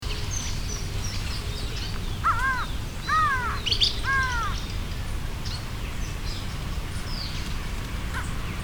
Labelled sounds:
Collared Antshrike (Thamnophilus bernardi)
- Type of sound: call
- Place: Bosque de Pómac, north of Chiclayo, Lambayeque, Peru
- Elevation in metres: 200
- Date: 2008-08-01 6:30